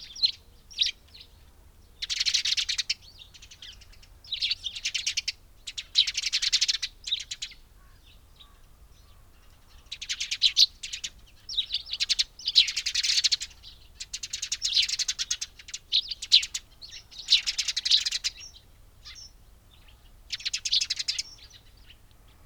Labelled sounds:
Eurasian Tree Sparrow (Passer montanus)
- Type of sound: call